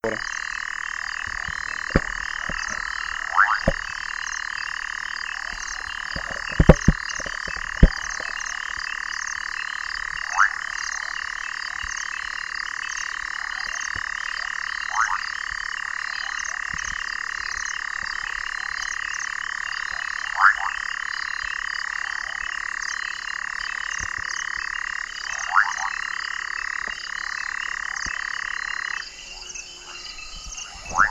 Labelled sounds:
Long-tailed Nightjar (Caprimulgus climacurus)
- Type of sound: song
- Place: Mole National Park, Ghana
- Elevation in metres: 460
- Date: 2013-09-24 18:20
- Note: Bird sat on road, churring